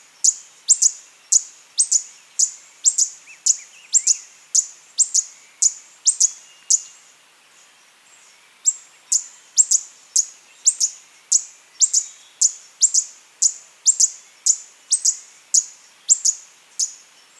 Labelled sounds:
Lesser Violetear (Colibri cyanotus)
- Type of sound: song